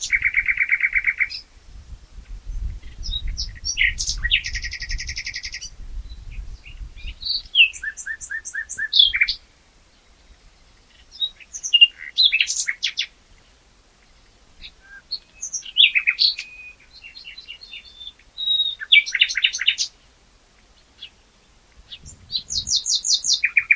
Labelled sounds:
Common Nightingale (Luscinia megarhynchos)
- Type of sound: song